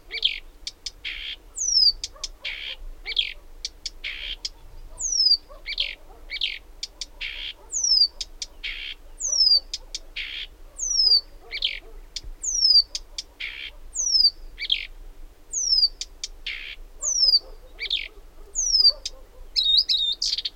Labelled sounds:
Blyth's Reed Warbler (Acrocephalus dumetorum)
- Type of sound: song